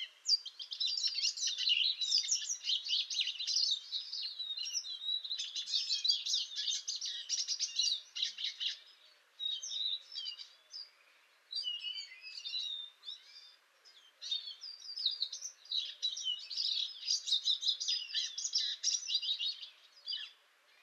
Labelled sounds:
Lesser Goldfinch (Spinus psaltria)
- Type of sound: song